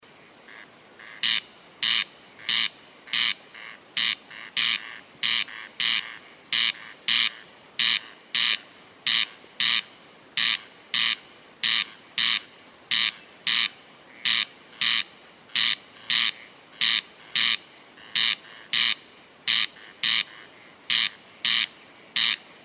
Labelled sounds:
Corn Crake (Crex crex)
- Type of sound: song
- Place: Moscow region, Glebovo, Russian Federation
- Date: 2008-06-06 23:57